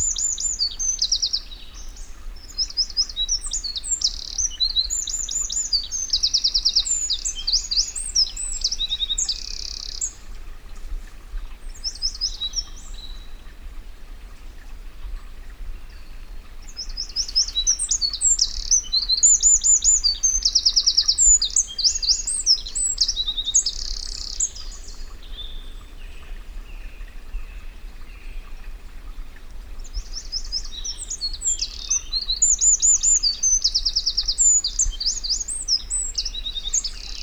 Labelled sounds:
Eurasian Wren (Troglodytes troglodytes)
- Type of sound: song